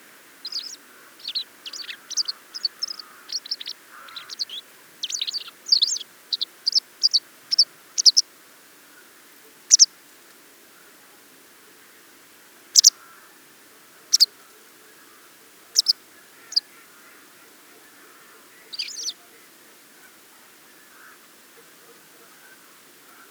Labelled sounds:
White Wagtail (Motacilla alba)